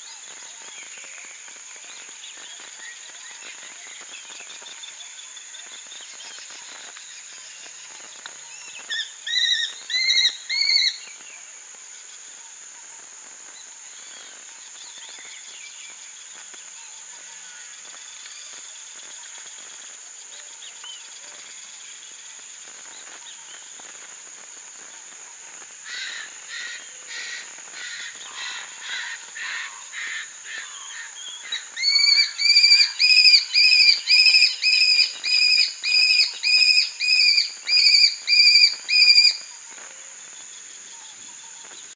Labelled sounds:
Aplomado Falcon (Falco femoralis)
- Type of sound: call